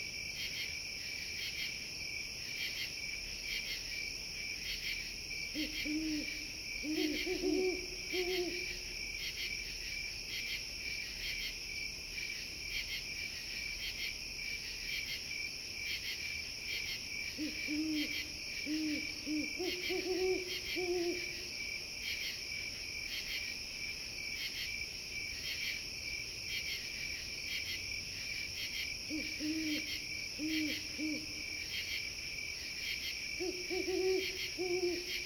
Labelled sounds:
Great Horned Owl (Bubo virginianus)
- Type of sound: call